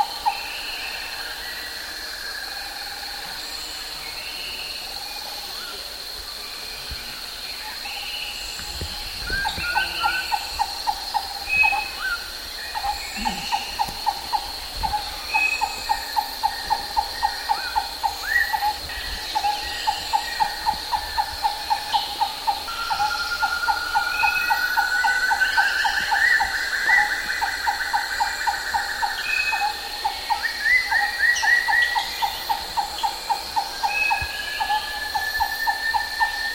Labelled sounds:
Mountain Barbet (Psilopogon monticola)
- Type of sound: song